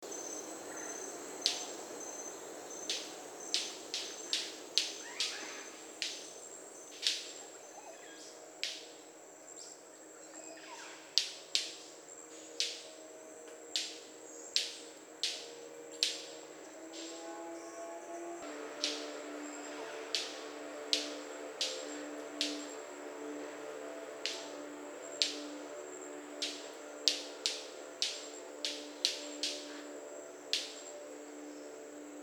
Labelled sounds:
White-collared Manakin (Manacus candei)
- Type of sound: song
- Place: Colorado, Sarapiqui, Limon, Costa Rica
- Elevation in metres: 20
- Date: 1997-11-24 08:30